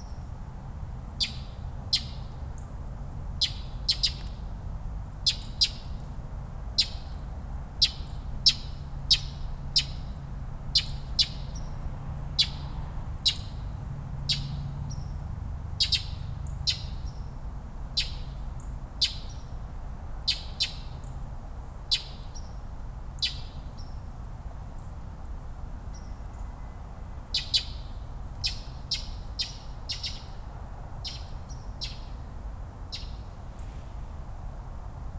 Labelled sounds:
Northern Mockingbird (Mimus polyglottos)
- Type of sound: call